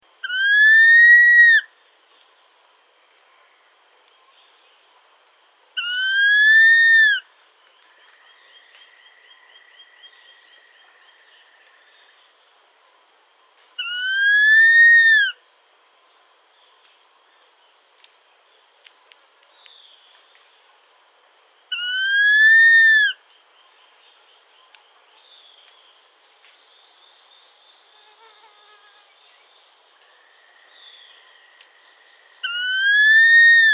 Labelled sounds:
Rufous-tailed Flatbill (Ramphotrigon ruficauda)
- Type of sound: song
- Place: Cristalino Jungle Lodge, MT, Brazil
- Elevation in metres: 250
- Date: 2009-10-06 08:30